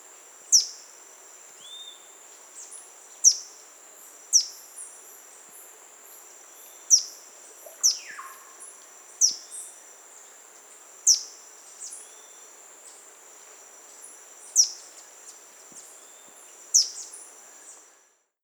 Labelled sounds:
Golden Tanager (Tangara arthus)
- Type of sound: call
- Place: Reserva Natural La Isla Escondida, Orito, Putumayo, Colombia
- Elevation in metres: 850
- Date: 2019-01-01 11:00